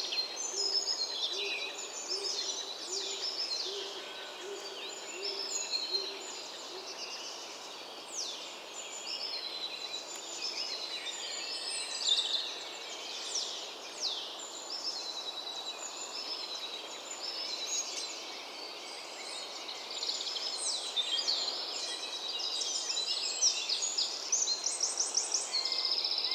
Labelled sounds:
Great Spotted Woodpecker (Dendrocopos major)
- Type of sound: drumming